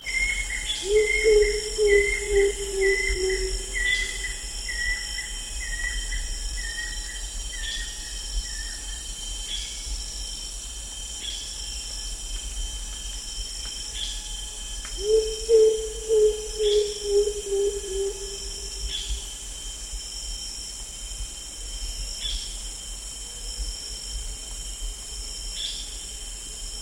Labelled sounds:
Short-toed Coucal (Centropus rectunguis)
- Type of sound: song
- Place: Sungai Wain Protection Forest, East Kalimantan, Borneo, Indonesia
- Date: 2001-12-22
- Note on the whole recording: Previously published on AVoCet as AV4943. Certainty: 100%. ID determined by: not seen [Ed.: good match for XC 19117 but not for any C. sinensis song]. GPS: xeno-canto. Habitat: in a very dense thicket above water in a swampy part of the forest